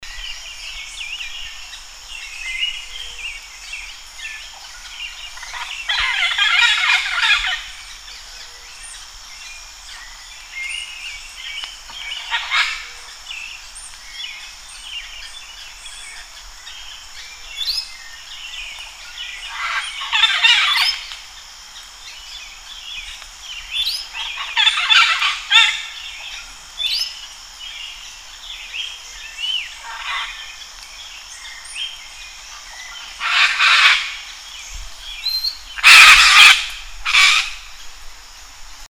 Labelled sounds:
Chestnut-fronted Macaw (Ara severus)
- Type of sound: call
- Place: Amazonia Lodge, Alto Madre de Dios, Peru
- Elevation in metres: 550
- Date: 2011-11-06 14:30